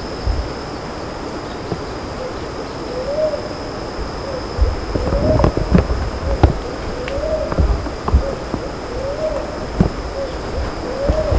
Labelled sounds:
Philippine Cuckoo-Dove (Macropygia tenuirostris)
- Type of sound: call